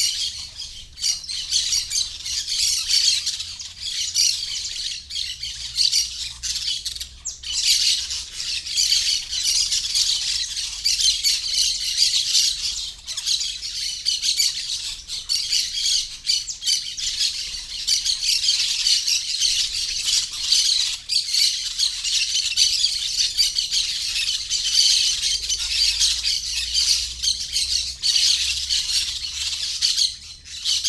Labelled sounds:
Yellow-chevroned Parakeet (Brotogeris chiriri)
- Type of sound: song